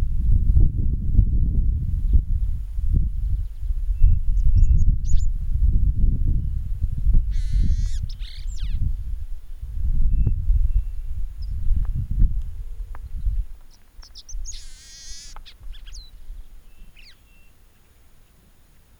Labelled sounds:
Red-breasted Blackbird (Leistes militaris)
- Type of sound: song